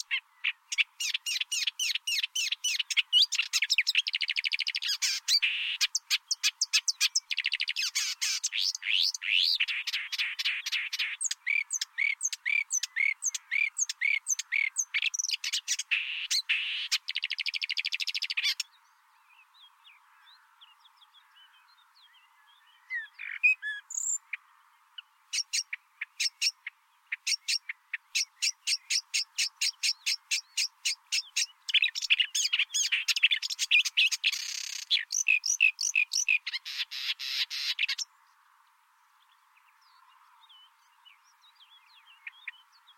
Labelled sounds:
Marsh Warbler (Acrocephalus palustris)
- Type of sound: song